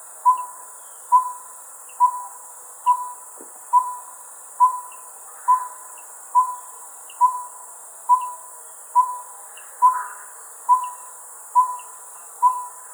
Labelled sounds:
Red-rumped Tinkerbird (Pogoniulus atroflavus)
- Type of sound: song